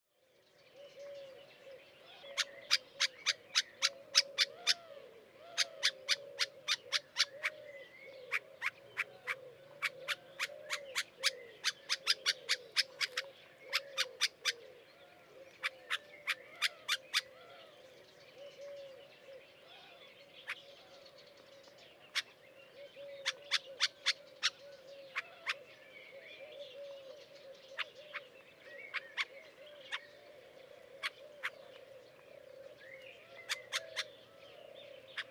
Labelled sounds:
White-eared Bulbul (Pycnonotus leucotis)
- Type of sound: alarm call
- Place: Dez Protected Area, Iran
- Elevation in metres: 40
- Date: 2017-04-13 17:20